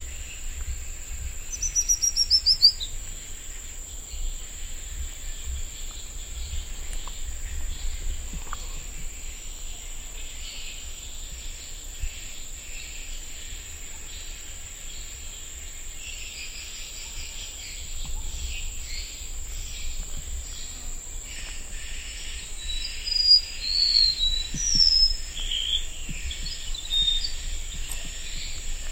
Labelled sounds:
Golden-bellied Gerygone (Gerygone sulphurea)
- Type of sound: song
- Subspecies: sulphurea
- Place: Air Hitam Dalum, Perak, Malaysia
- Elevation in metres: 20
- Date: 2013-09-01 11:00